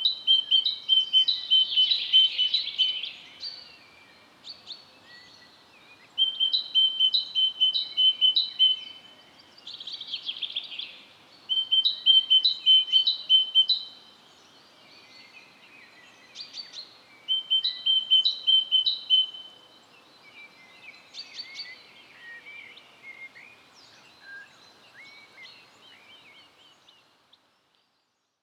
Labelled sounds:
Great Tit (Parus major)
- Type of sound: song